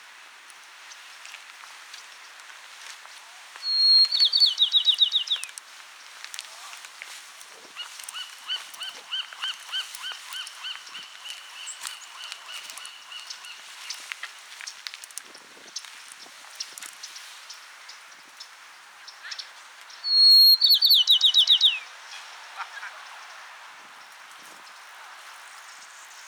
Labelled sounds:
White-crowned Sparrow (Zonotrichia leucophrys)
- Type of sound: song